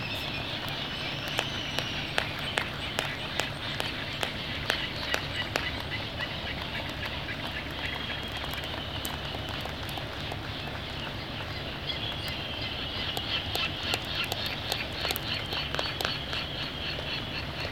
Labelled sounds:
Laysan Albatross (Phoebastria immutabilis)